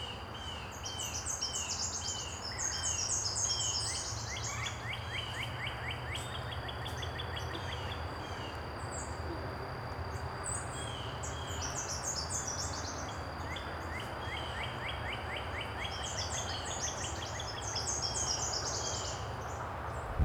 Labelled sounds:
Nashville Warbler (Leiothlypis ruficapilla)
- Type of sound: song
- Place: 10 (near Shreveport), Bossier Parish, Louisiana, United States
- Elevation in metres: 50
- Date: 2014-04-20 09:22